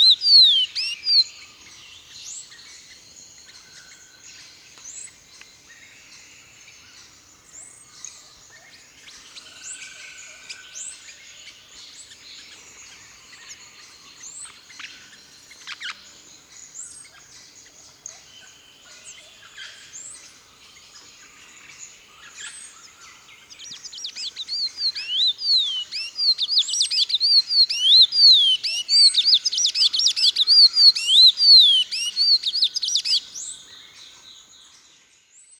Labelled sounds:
Azure-shouldered Tanager (Thraupis cyanoptera)
- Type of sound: song